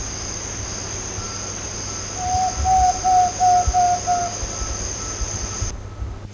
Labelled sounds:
Thrush-like Antpitta (Myrmothera campanisona)
- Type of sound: call
- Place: Pantiacolla Lodge, Madre de Dios, Peru
- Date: 2001-10-10
- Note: one burst of calling. Habitat: Evergreen lowland forest, Terra firme forest. Ref: PC12B696